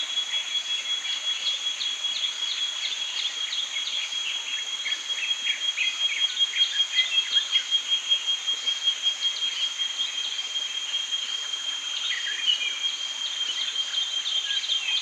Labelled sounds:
Olive-green Camaroptera (Camaroptera chloronota)
- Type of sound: song